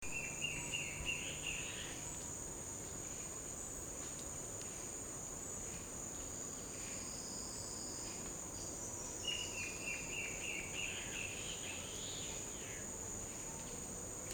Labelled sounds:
Yellow-breasted Warbling Antbird (Hypocnemis subflava)
- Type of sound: song
- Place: Rio Branco, Rio Branco, Acre, Brazil
- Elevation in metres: 160
- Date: 2014-06-04 10:51